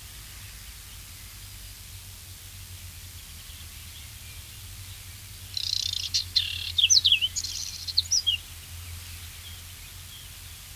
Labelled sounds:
Whinchat (Saxicola rubetra)
- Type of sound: song